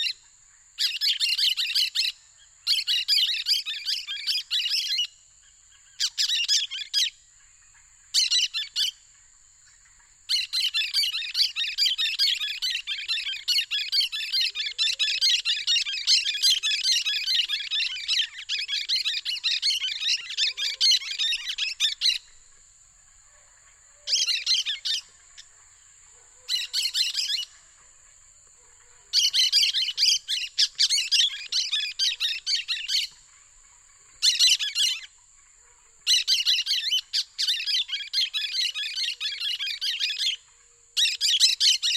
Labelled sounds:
Orange-chinned Parakeet (Brotogeris jugularis)
- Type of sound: song